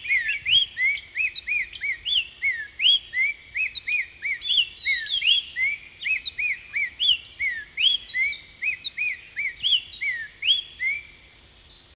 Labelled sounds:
Yellow-backed Oriole (Icterus chrysater)
- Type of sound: song